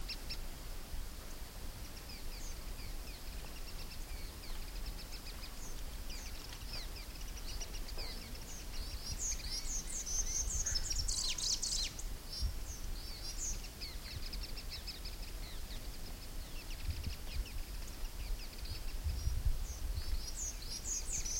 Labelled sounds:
Black-capped Tanager (Stilpnia heinei)
- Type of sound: song
- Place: Ricaurte, RN La Planada, Narino, Colombia
- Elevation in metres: 2000
- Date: 2004-08-08 16:35
- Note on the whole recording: Pareja